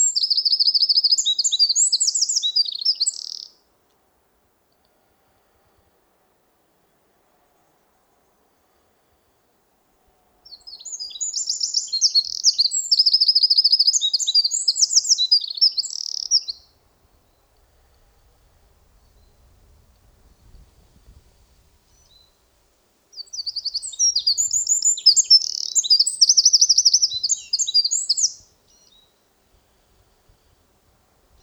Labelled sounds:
Eurasian Wren (Troglodytes troglodytes)
- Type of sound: song